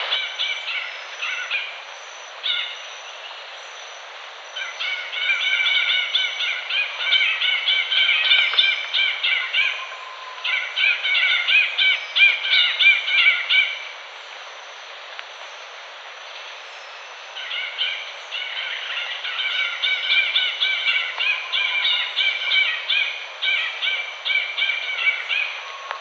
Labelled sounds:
Hook-billed Bulbul (Setornis criniger)
- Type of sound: call, flight call
- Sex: female, male
- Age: adult
- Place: Klias Forest Reserve, Beaufort, Sabah, Malaysia
- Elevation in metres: 30
- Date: 2022-10-10 08:30
- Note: Pair chasing around calling regularly